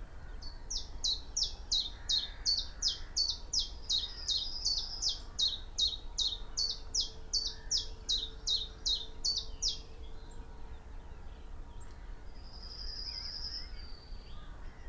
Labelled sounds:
Carrion Crow (Corvus corone)